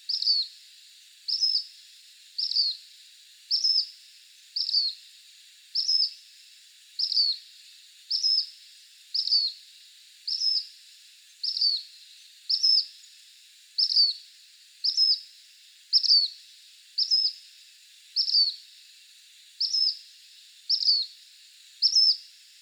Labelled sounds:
Black Phoebe (Sayornis nigricans)
- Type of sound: dawn song